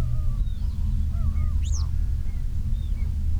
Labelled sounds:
Western Yellow Wagtail (Motacilla flava)
- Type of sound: flight call
- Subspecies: iberiae
- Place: Mas d'Agon, Camargue, France
- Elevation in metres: 0
- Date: 2023-07-25 09:00
- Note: Motacilla flava iberiae